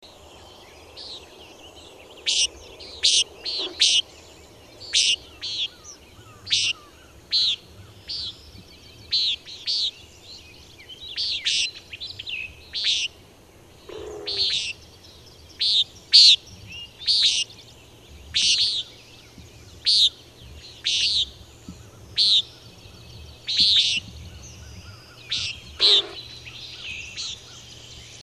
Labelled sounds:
Common Nighthawk (Chordeiles minor)
- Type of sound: flight call
- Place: Aiken Gopher Tortoise HP, SC, United States
- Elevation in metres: 150
- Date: 2005-06-18 07:00
- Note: wing booming also (not scored)